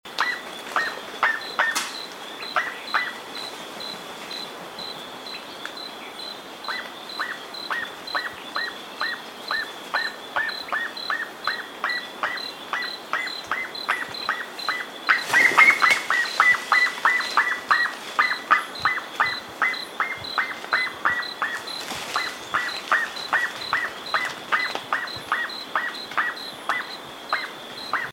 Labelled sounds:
Cauca Guan (Penelope perspicax)
- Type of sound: call
- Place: Otun Quimbaya (HQ/Sendero los Bejucos), Colombia
- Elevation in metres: 1900
- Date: 2014-03-14